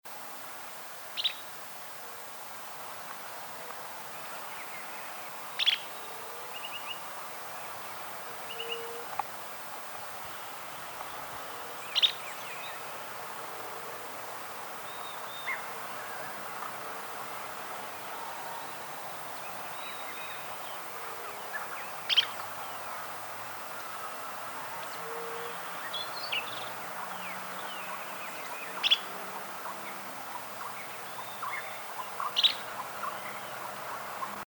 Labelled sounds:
Tawny-crowned Pygmy Tyrant (Euscarthmus meloryphus)
- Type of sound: song
- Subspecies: paulus
- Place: Barrio El Poblado (alrededores de San Gil), Vereda Buenos Aires, municipio San Gil, Santander, Colombia
- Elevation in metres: 1100
- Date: 2000-07-03 09:00